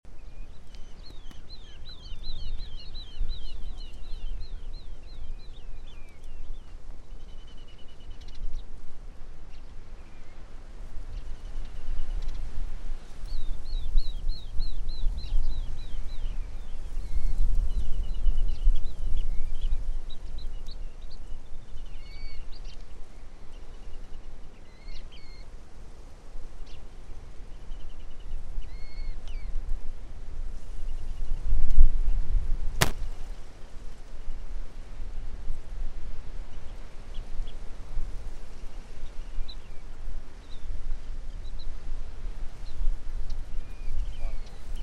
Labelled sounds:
Fulvous Babbler (Argya fulva)
- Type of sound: call
- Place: Oued Jenna, Aousserd road, Morocco
- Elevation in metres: 280
- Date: 2017-03-11 10:00
- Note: Different group to that in XC360626